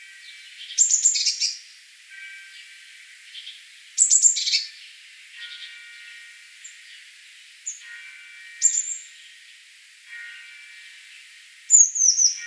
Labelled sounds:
Eurasian Blue Tit (Cyanistes caeruleus)
- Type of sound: call